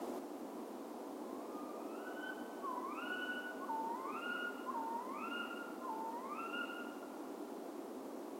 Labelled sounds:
Tawny Owl (Strix aluco)
- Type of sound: call
- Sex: female
- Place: Augsburg, Hugenotten Weg -7brusta.nihol, Germany
- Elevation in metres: 500
- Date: 2016-07-17 04:30
- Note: in mixed forest -- sound was trapped -{habi IV}